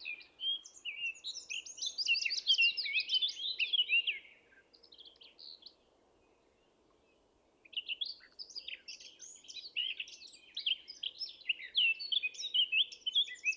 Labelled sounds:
Eurasian Blackcap (Sylvia atricapilla)
- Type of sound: song